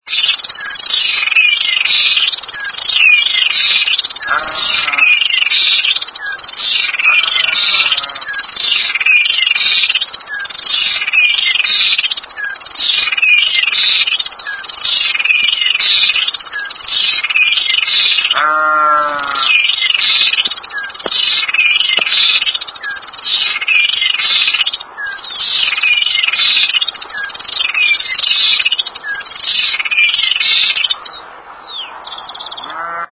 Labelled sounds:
Apolinar's Wren (Cistothorus apolinari)
- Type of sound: song
- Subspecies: apolinari
- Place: Lago de Tota ( Boyaca), Colombia
- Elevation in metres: 3020
- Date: 2013-10-26 15:30
- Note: grabación original